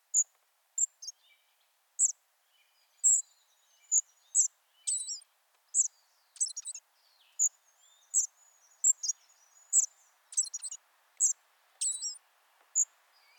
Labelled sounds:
Spotted Flycatcher (Muscicapa striata)
- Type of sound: song